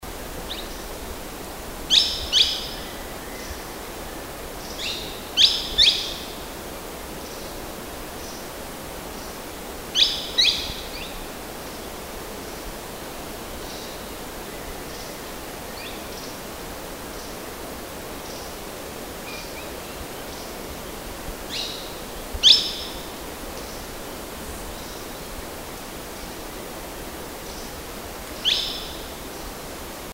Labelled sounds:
Plum-headed Parakeet (Psittacula cyanocephala)
- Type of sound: call
- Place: Jim Corbett National Park, Uttarkhand, India
- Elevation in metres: 600
- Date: 2011-03-04
- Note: Two birds calling across the canopy of Sal forest